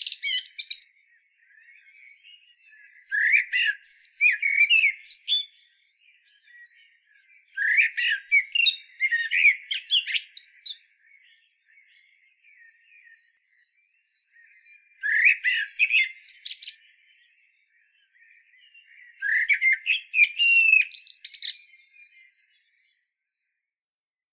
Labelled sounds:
Common Blackbird (Turdus merula)
- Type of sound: song